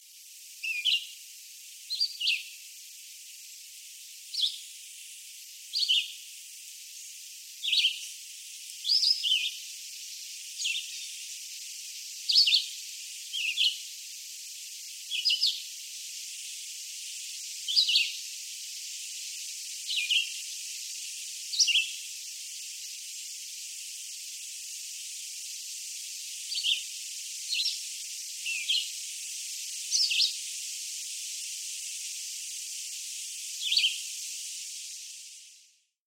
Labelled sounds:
Red-eyed Vireo (Vireo olivaceus)
- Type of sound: song
- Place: Bolivar Peninsula, Galveston County, Texas, United States
- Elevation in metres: 0